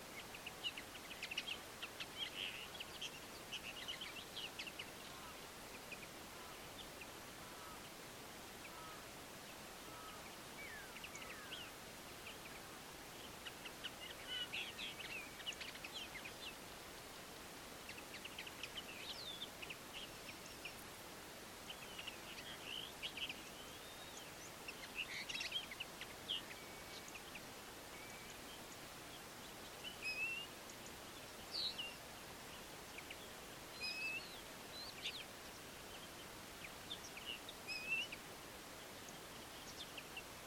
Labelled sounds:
Common Linnet (Linaria cannabina)